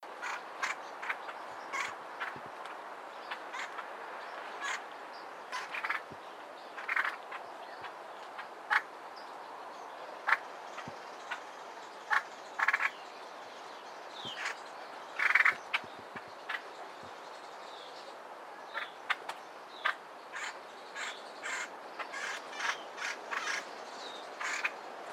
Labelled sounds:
Terrestrial Brownbul (Phyllastrephus terrestris)
- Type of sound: song
- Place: Grahamstown, Western District, Eastern Cape, South Africa
- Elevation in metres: 600
- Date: 2020-05-04 09:00